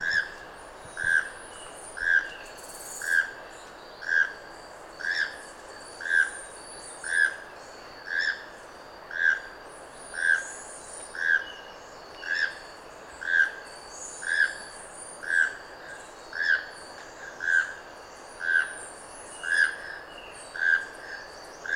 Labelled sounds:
Choco Toucan (Ramphastos brevis)
- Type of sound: song
- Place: Andes, Distrito Metropolitano de Quito, Pichincha, Ecuador
- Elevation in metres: 1200
- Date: 2019-08-22 06:30